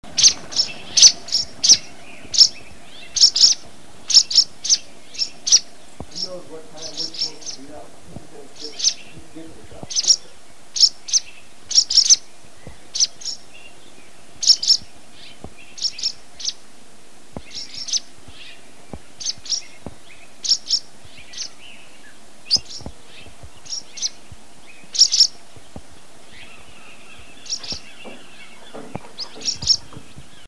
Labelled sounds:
Barn Swallow (Hirundo rustica)
- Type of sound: call
- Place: Presa Penasquita, Sierra Madre Occidental, near Madera, Chihuahua, Mexico
- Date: 2006-07-17 6:00